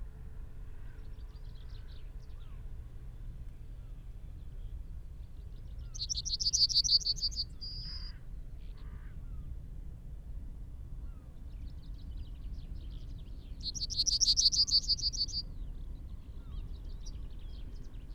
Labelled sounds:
Yellowhammer (Emberiza citrinella)
- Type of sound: song